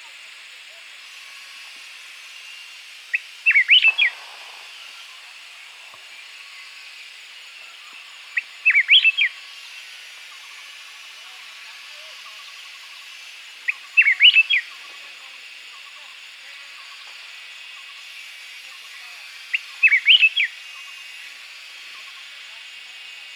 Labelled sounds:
Black-crested Bulbul (Rubigula flaviventris)
- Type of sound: song